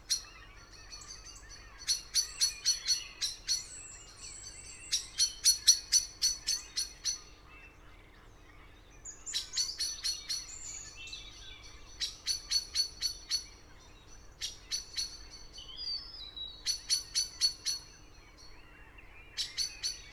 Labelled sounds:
Common Blackbird (Turdus merula)
- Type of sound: call